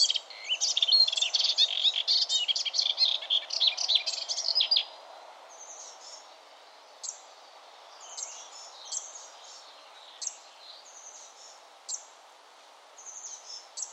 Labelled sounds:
Melodious Warbler (Hippolais polyglotta)
- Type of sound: song